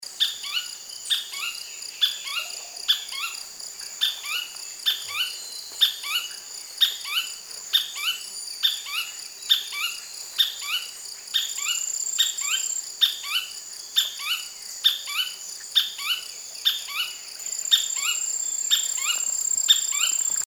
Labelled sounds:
Ruddy Spinetail (Synallaxis rutilans)
- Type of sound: song
- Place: Ceima Cachiveira, Mitú, Colombia
- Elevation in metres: 190
- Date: 2014-02-19